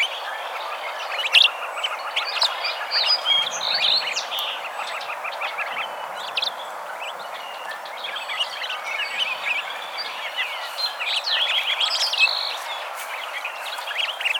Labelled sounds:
Pine Grosbeak (Pinicola enucleator)